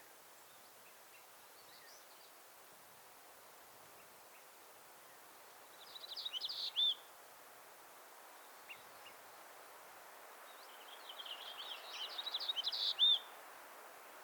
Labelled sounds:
Black-throated Grey Warbler (Setophaga nigrescens)
- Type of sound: song